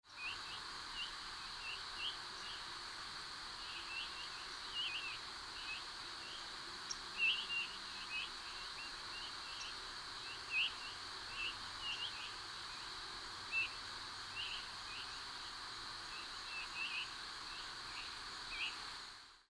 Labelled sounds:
Veery (Catharus fuscescens)
- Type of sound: nocturnal flight call
- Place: Elkins Park, PA, United States
- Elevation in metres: 60
- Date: 2013-09-08 05:58